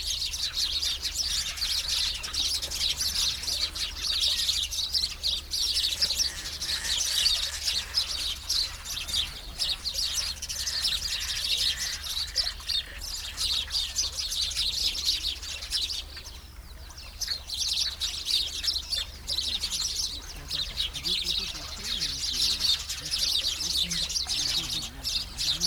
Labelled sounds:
House Sparrow (Passer domesticus)
- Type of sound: call